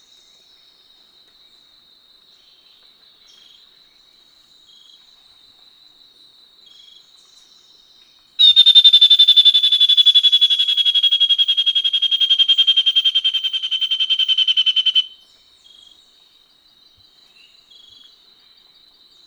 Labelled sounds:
Wing-banded Wren (Microcerculus bambla)
- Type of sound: song??